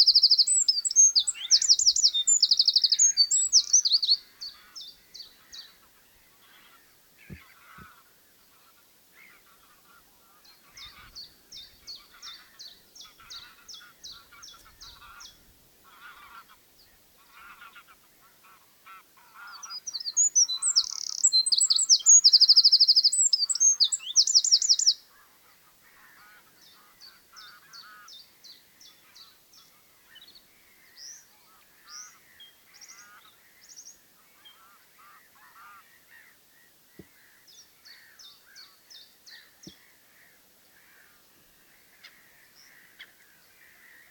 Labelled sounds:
Eurasian Wren (Troglodytes troglodytes)
- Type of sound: song